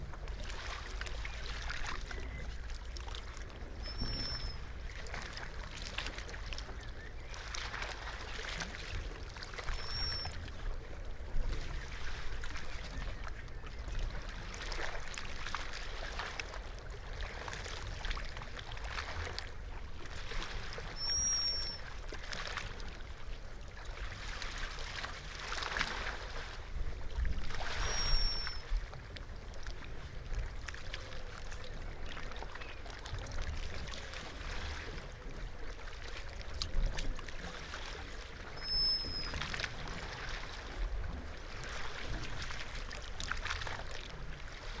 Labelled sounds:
Black Guillemot (Cepphus grylle)
- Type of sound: call
- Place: Wicklow, Wicklow, County Wicklow, Ireland
- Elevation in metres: 10
- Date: 2022-05-03 07:30